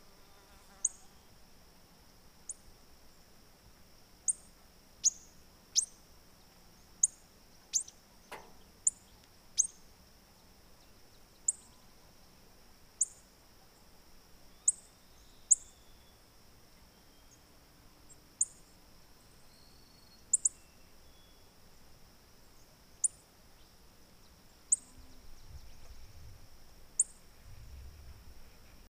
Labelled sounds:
Botteri's Sparrow (Peucaea botterii)